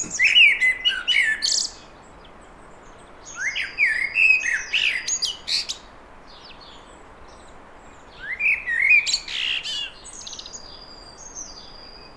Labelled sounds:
Common Blackbird (Turdus merula)
- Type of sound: song